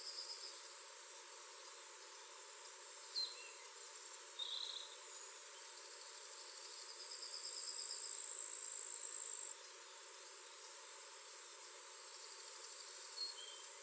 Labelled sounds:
European Robin (Erithacus rubecula)
- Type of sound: song